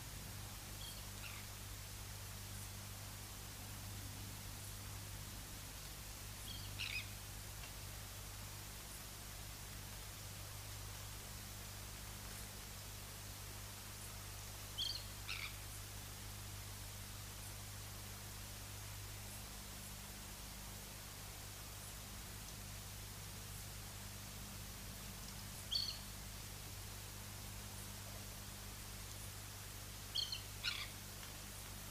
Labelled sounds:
Sandwich Tern (Thalasseus sandvicensis)
- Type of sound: nocturnal flight call
- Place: Pléhédel, Côtes-d'Armor, Bretagne, France
- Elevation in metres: 90
- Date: 2020-09-21 00:30